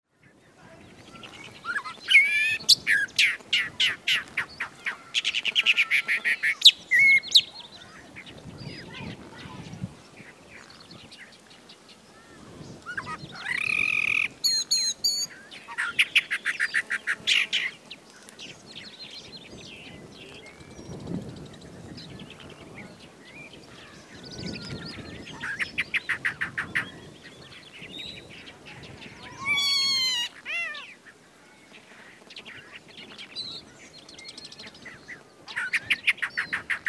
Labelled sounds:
Long-tailed Mockingbird (Mimus longicaudatus)
- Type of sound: call, song
- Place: Casitas, Jambelí, El Oro, Ecuador
- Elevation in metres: 0
- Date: 2015-11-05 09:00